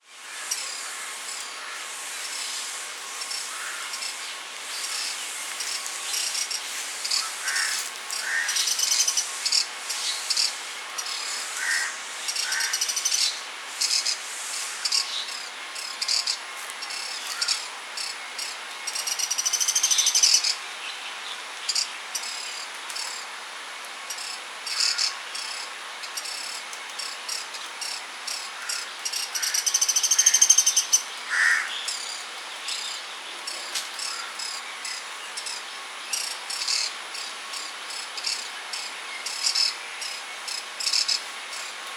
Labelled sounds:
Sunda Pygmy Woodpecker (Yungipicus moluccensis)
- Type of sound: call, subsong
- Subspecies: moluccensis
- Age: adult
- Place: Hampstead Wetlands, Singapore
- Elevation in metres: 10
- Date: 2023-07-15 16:00